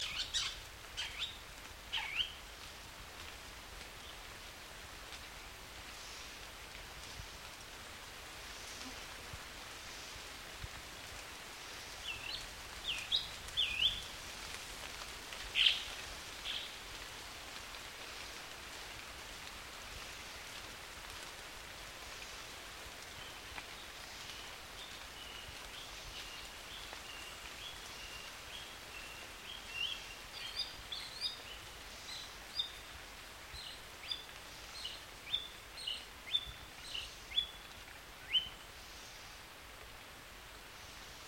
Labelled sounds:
Lesser Blue-eared Starling (Lamprotornis chloropterus)
- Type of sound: call
- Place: Parc National de la Comoé, near Kafolo., Ivory Coast
- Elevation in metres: 220
- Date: 2016-05-02 07:00
- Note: A flock of 4-5 birds in wooded savannah